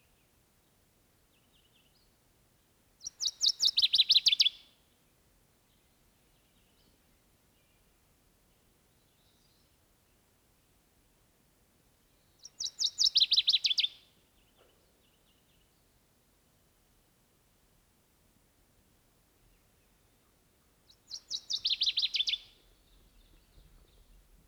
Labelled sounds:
Northern Waterthrush (Parkesia noveboracensis)
- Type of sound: song